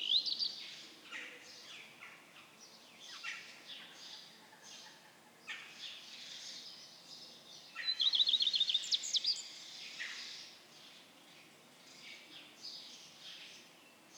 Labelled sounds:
Common Redstart (Phoenicurus phoenicurus)